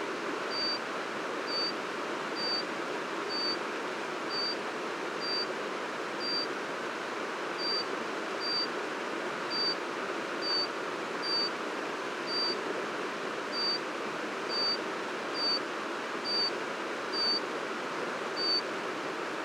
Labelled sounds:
Plumbeous Water Redstart (Phoenicurus fuliginosus)
- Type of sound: call